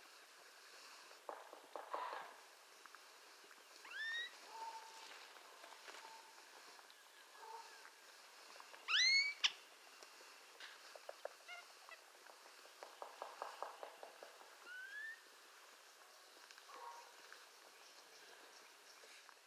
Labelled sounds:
Eared Quetzal (Euptilotis neoxenus)
- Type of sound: call